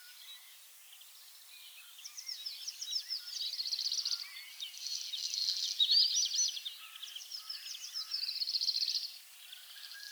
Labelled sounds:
Black Redstart (Phoenicurus ochruros)
- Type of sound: song